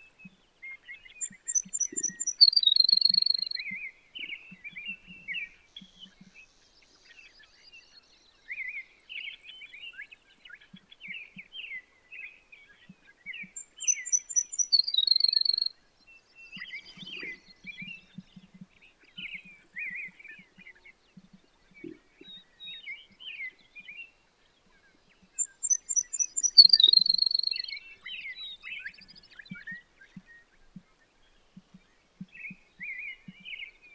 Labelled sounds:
Baird's Sparrow (Centronyx bairdii)
- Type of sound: song